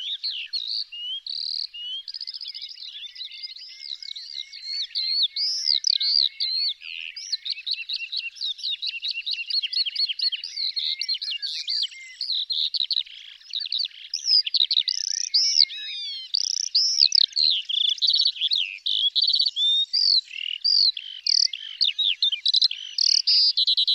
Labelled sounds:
Eurasian Skylark (Alauda arvensis)
- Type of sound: song